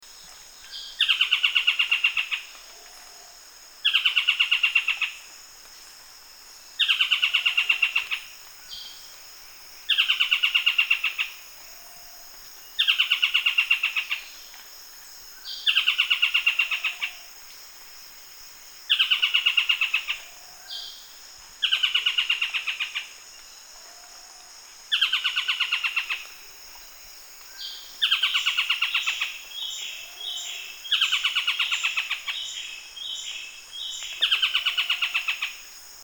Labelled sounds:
Chiriqui Foliage-gleaner (Automolus exsertus)
- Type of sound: song
- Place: Las Esquinas Rainforest Lodge, Puntarenas, Costa Rica
- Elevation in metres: 50
- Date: 2011-02-07 08:00